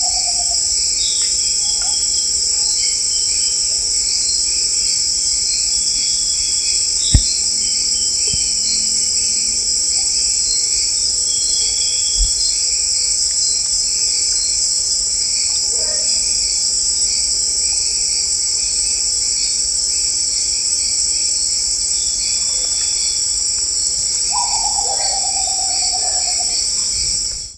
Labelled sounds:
Rufous Potoo (Nyctibius bracteatus)
- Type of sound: song